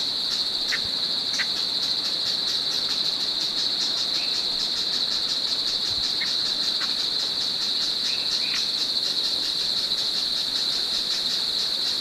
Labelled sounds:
Tanzanian Illadopsis (Illadopsis distans)